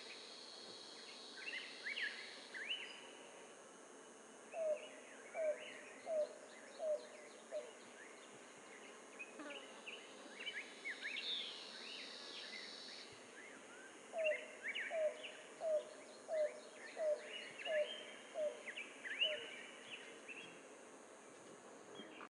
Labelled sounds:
Yellow-billed Cuckoo (Coccyzus americanus)
- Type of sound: song